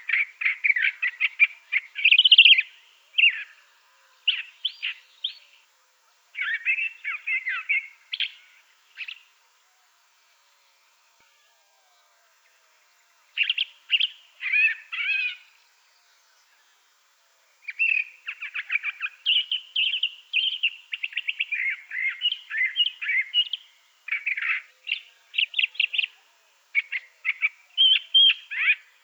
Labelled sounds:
Crissal Thrasher (Toxostoma crissale)
- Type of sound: song